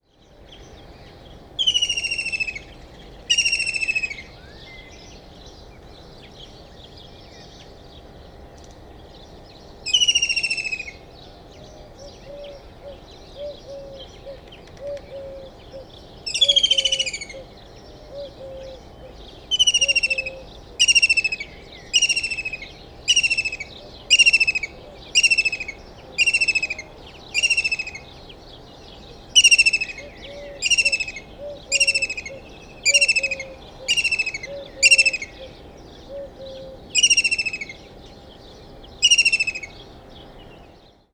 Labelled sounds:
White-throated Kingfisher (Halcyon smyrnensis)
- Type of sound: call, song
- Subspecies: smyrnensis
- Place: Kinnerot, Kinneret, North District, Israel
- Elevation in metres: -200
- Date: 2016-03-06 11:00